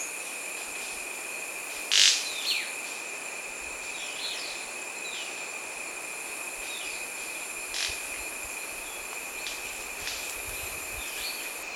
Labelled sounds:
White-collared Manakin (Manacus candei)
- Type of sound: song
- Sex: male
- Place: Bijagua de Upala, Provincia de Alajuela, Costa Rica
- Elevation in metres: 500
- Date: 2019-03-10 08:00
- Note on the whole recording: 15 birds present at lek, mostly males